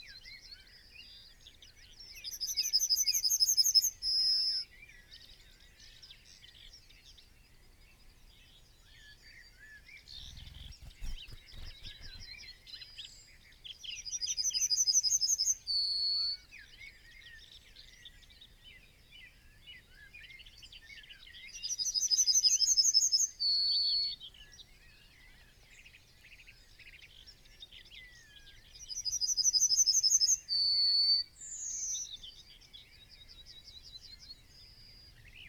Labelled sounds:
Yellowhammer (Emberiza citrinella)
- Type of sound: song